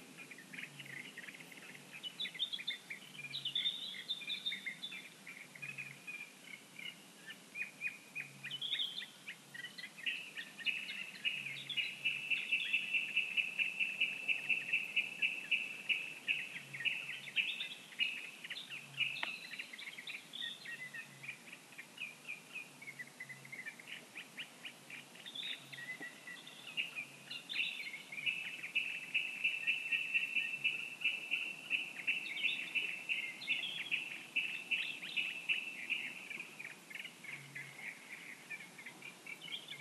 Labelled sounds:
Water Rail (Rallus aquaticus)
- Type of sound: song